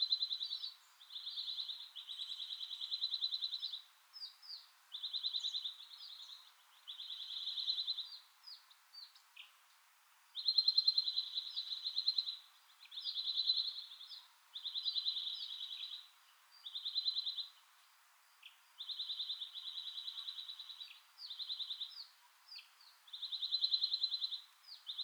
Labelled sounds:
Long-tailed Minivet (Pericrocotus ethologus)
- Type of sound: song